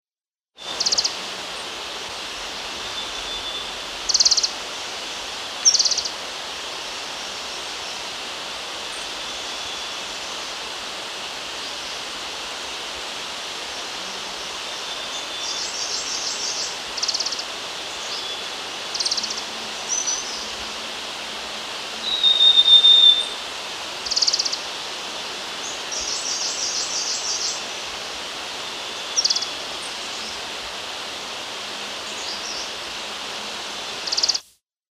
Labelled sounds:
Ultramarine Flycatcher (Ficedula superciliaris)
- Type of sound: call
- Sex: male
- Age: adult
- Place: Chendebji camp, Trongsa, Bhutan
- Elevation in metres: 2500
- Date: 1994-05-14 07:00